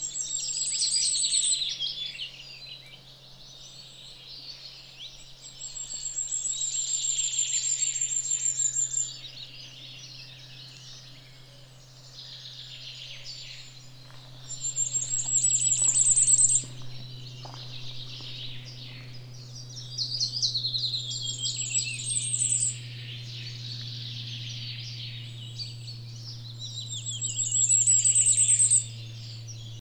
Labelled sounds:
Common Firecrest (Regulus ignicapilla)
- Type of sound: song